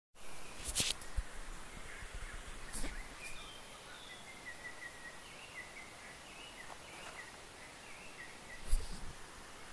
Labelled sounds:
Tahiti Reed Warbler (Acrocephalus caffer)
- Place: Hitiaa O Te Ra, Îles du Vent, France
- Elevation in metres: 70
- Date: 2022-03-09 15:10